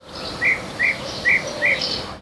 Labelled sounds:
European Bee-eater (Merops apiaster)
- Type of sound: flight call
- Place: Santa Maria, Mato Santo Espírito(near Tavira), Tavira, Faro, Portugal
- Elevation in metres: 30
- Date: 2020-04-08 08:25